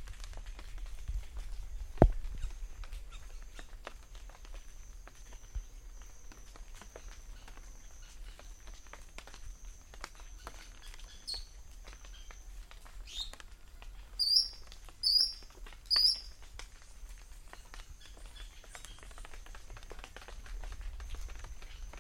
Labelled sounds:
Ochre-lored Flatbill (Tolmomyias flaviventris)